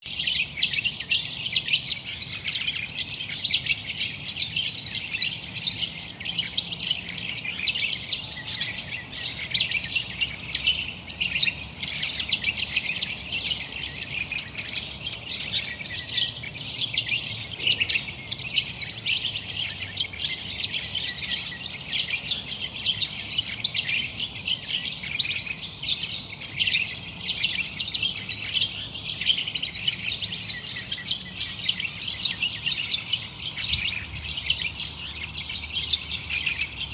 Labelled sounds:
Brown Honeyeater (Lichmera indistincta)
- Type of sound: dawn song
- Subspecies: indistincta
- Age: adult
- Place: Charles Darwin University, Darwin Municipality, Northern Territory, Australia
- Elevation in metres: 10
- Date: 2021-05-07 06:22
- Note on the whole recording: five separate birds singing from adjacent trees, each in their own tree